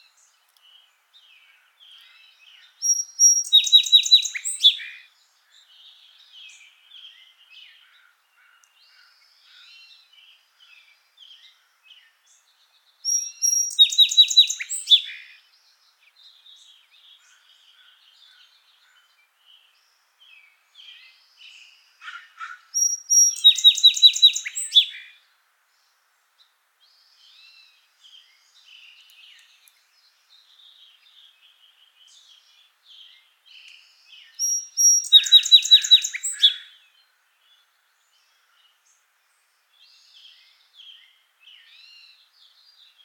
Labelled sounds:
Song Sparrow (Melospiza melodia)
- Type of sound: song